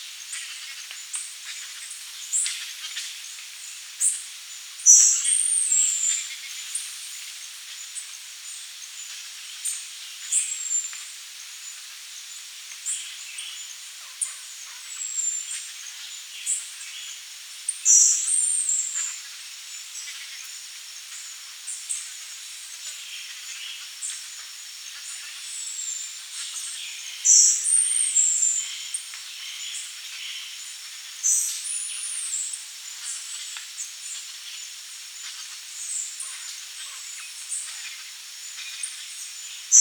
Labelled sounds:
Yellow-shouldered Grassquit (Loxipasser anoxanthus)
- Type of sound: song
- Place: Ecclesdown Road, Portland Parish, Jamaica
- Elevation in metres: 140
- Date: 2018-07-13 08:30